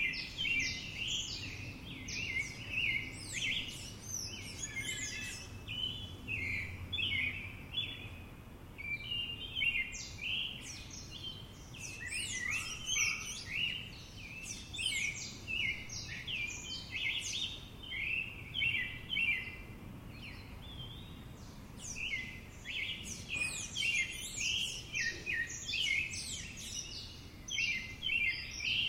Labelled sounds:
Black-billed Thrush (Turdus ignobilis)
- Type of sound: dawn song